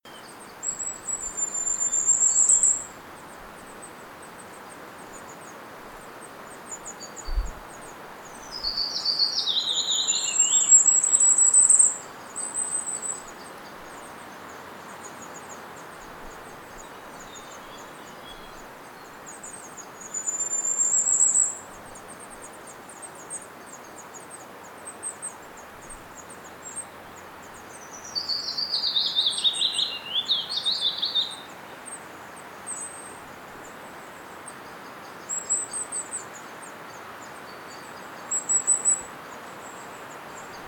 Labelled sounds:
Common Firecrest (Regulus ignicapilla)
- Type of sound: song
- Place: Trollskogen, Norra udden, Öland, Sweden
- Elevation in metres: 10
- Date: 2019-07-02 09:30
- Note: HP-filtered at 200 Hz 12 dB/oct. A windy cloudy day 15 centigrade. Relatively calm in the old pine and spruce wood covered with ivy and dense under-vegetation